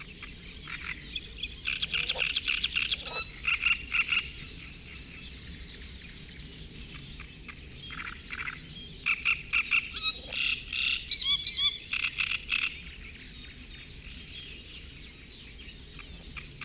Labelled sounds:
Marsh Frog (Pelophylax ridibundus)
- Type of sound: advertisement call